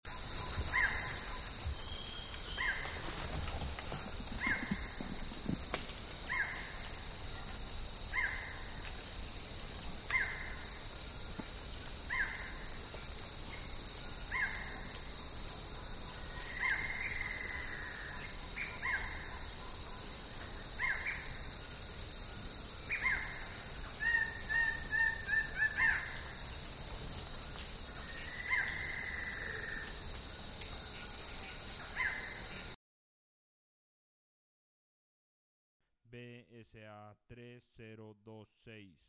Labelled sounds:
Mouse-colored Antshrike (Thamnophilus murinus)